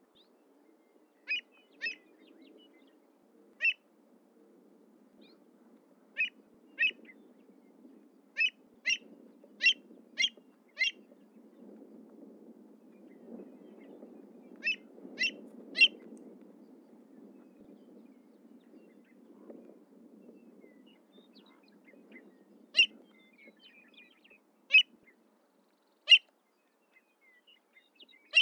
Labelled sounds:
American Avocet (Recurvirostra americana)